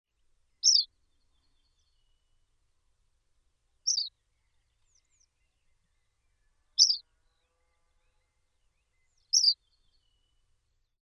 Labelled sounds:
Tawny Pipit (Anthus campestris)
- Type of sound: alarm call, flight call
- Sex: female
- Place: Gmina Różan (near Różan), makowski, mazowieckie, Poland
- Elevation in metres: 110
- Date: 2015-06-18 17:00